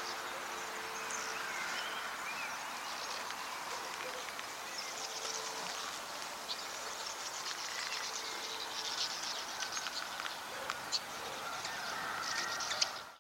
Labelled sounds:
Sand Martin (Riparia riparia)
- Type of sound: flight call